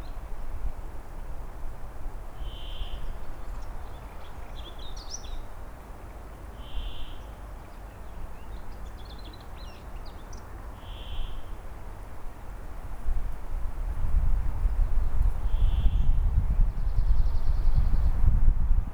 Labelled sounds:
Lesser Whitethroat (Curruca curruca)
- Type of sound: song